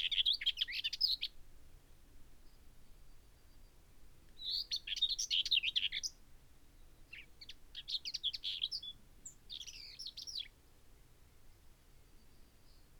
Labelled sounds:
Common Whitethroat (Curruca communis)
- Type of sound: song